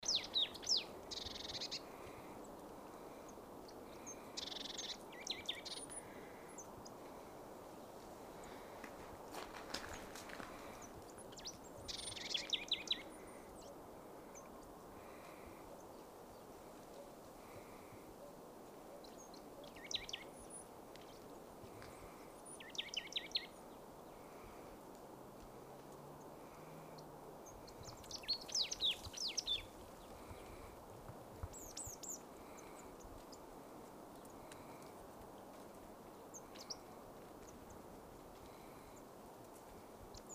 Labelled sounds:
Marsh Tit (Poecile palustris)
- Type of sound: call, song
- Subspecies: palustris
- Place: Ötz, Stubaier Alpen, Tirol, Austria
- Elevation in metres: 850
- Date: 2011-02-23 12:55
- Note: Erroniously posted as Poecile montanus at first, Fixed now; bird seen, same bird as previous recording